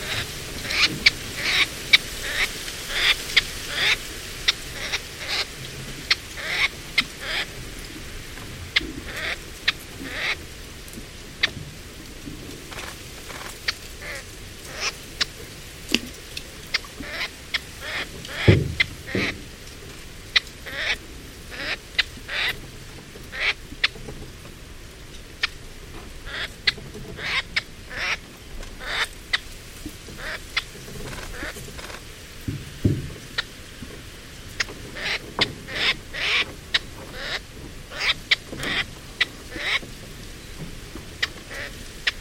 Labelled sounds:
Sakalava Rail (Zapornia olivieri)
- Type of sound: call